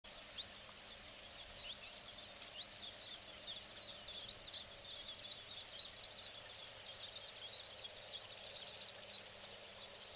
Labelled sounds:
Common Chiffchaff (Phylloscopus collybita)
- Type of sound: call, song
- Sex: female, male
- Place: brazo del este, sevilla, andalucía, Spain
- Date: 2016-01-22
- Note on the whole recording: Parte 1 de 2. Songscape de mosquitero. En esta zona hay una gran invernada de pájaros de esta especie. El ecosistema consiste en una serie de campos de arroz irrigados por acequias y canales que forman meandros y charcas y tienen gran cantidad de vegetación riparia. Es en estos últimos donde se encuentra la mayor cantidad de especies de aves. También hay algunos valdíos y almajares